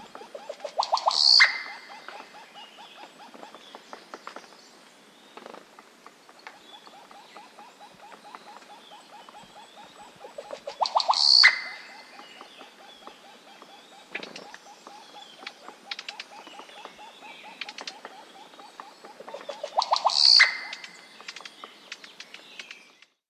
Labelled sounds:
Dusky-green Oropendola (Psarocolius atrovirens)